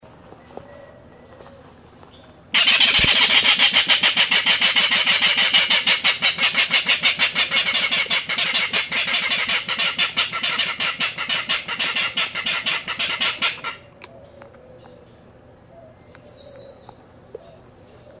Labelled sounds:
Clapper Rail (Rallus crepitans)
- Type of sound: duet, song
- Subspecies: caribaeus
- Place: La Parguera, Puerto Rico
- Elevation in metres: 2
- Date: 2010-04-06 06:55
- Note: Response to playback from pair in mangroves